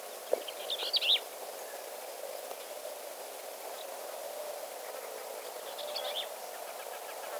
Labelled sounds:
Bell's Vireo (Vireo bellii)
- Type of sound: song
- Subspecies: arizonae
- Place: Privanzas Los Mochis Ahome, Sinaloa, Mexico
- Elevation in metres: 10
- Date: 2019-08-05 07:30
- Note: grabado con celular moto G5 plus app Recforge II y bowl de alumninio